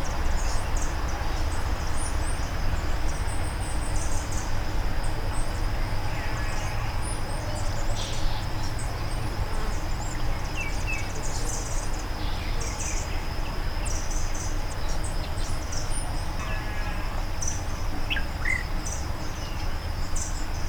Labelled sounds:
Madagascar Swamp Warbler (Acrocephalus newtoni)
- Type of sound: song